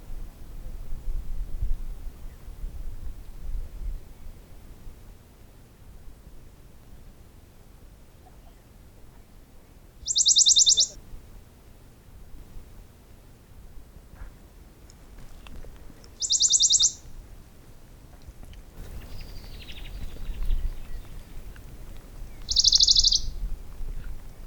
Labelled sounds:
Western Bonelli's Warbler (Phylloscopus bonelli)
- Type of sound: song